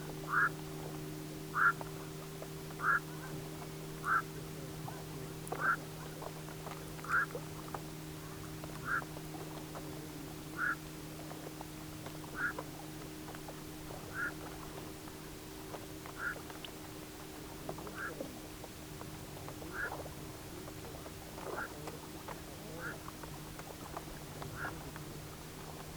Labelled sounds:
Black-crowned Night Heron (Nycticorax nycticorax)
- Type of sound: nocturnal flight call